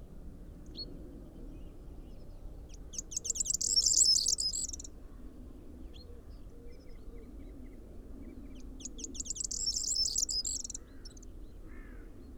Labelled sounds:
Corn Bunting (Emberiza calandra)
- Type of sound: song